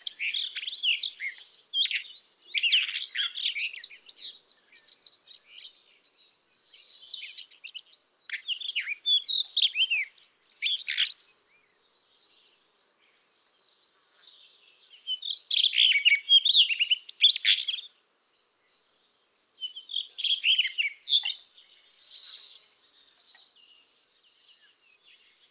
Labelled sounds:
Blue Rock Thrush (Monticola solitarius)
- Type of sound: song